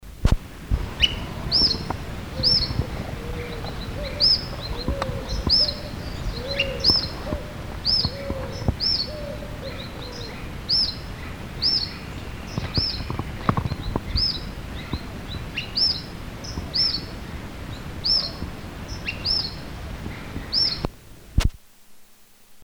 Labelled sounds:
Rough-legged Tyrannulet (Phyllomyias burmeisteri)
- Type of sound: call
- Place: Brazil RPPN Galheiro, Perdizes, MG, Brazil
- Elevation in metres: 800
- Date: 2003-03-28